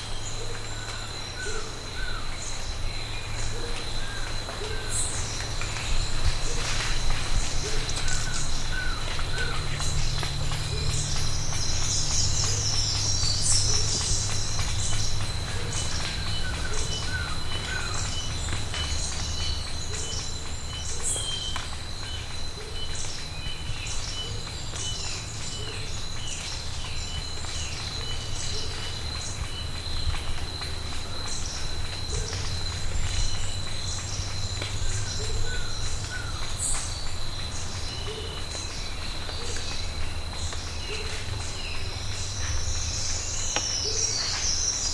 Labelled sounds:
Three-striped Warbler (Basileuterus tristriatus)
- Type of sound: song